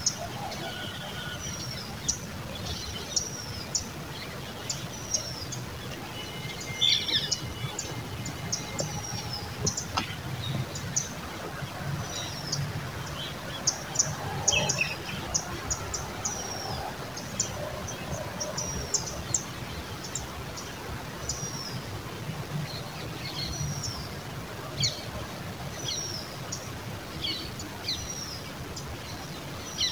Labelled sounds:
Pale-billed Flowerpecker (Dicaeum erythrorhynchos)
- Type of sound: call